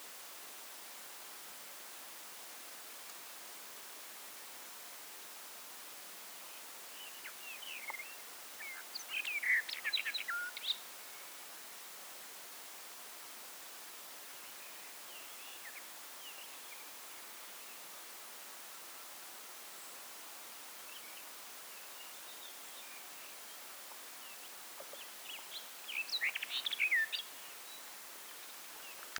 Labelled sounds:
Barred Warbler (Curruca nisoria)
- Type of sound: song